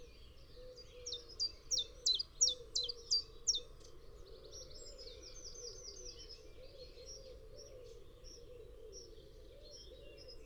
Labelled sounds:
Common Chiffchaff (Phylloscopus collybita)
- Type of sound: song